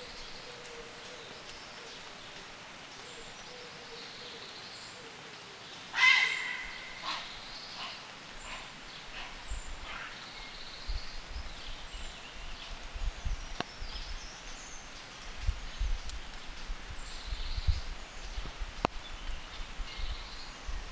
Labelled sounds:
Short-toed Treecreeper (Certhia brachydactyla)
- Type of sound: song